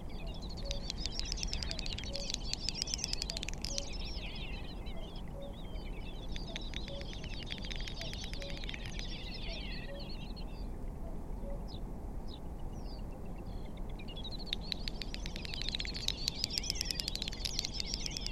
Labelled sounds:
Great Snipe (Gallinago media)